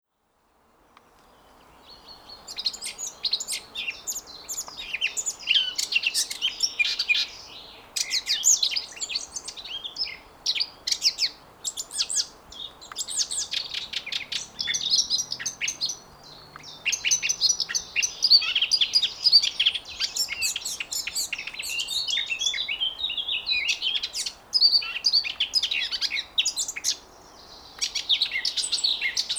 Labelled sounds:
Eurasian Blackcap (Sylvia atricapilla)
- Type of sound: subsong
- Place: NSG Lauffener Neckarschlinge, Baden-Württemberg, Germany
- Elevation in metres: 170
- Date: 2015-04-19